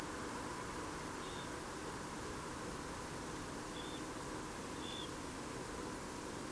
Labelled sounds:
Dunlin (Calidris alpina)
- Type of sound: nocturnal flight call
- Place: Pinneberg (near Elmshorn), Schleswig-Holstein, Germany
- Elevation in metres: 10
- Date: 2019-09-08 04:16